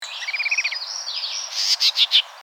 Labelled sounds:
Yellow-throated Vireo (Vireo flavifrons)
- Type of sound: call
- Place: Redding Recreaction Area, Ozark NF, Franklin Co., Arkansas, United States
- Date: 2009-04-25 09:45